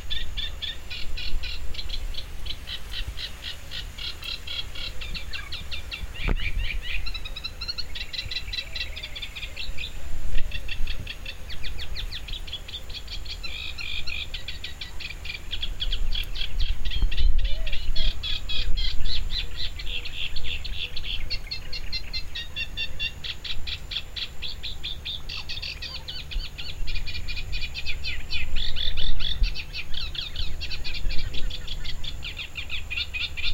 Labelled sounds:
Eurasian Reed Warbler (Acrocephalus scirpaceus)
- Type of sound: song